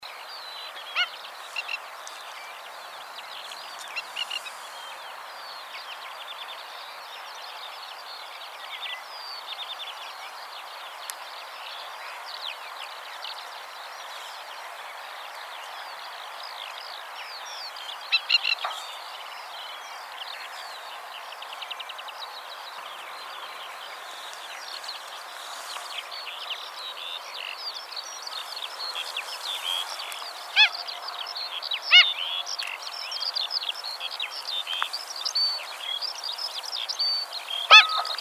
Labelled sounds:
Black Stilt (Himantopus novaezelandiae)
- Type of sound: call
- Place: Ben Ohau, Mackenzie District, Canterbury, New Zealand
- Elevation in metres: 500
- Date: 2014-11-21 09:30
- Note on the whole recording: Natural vocalizations from a bird, with a little whitish grizzling around the face and some whitish feathers on the right flank, as it foraged in a runoff pond near two H. leucocephalus (one of which was its presumed mate) and a hybrid amid grazing fields. There was machine noise in the background and a piledriver I tried to edit out for the most part